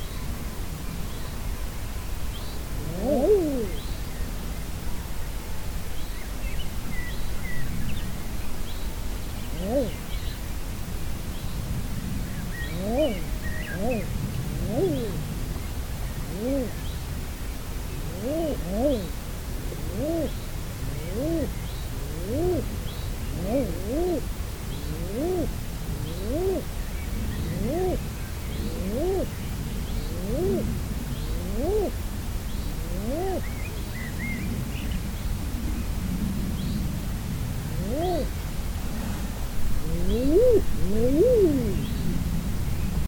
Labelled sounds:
Common Eider (Somateria mollissima)
- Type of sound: song